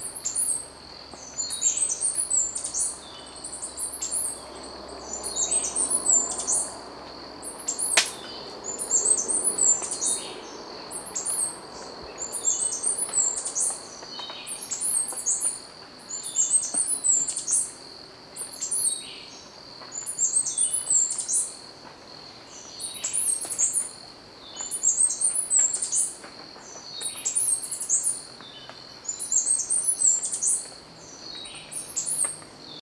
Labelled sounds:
Costa Rican Brushfinch (Arremon costaricensis)
- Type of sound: song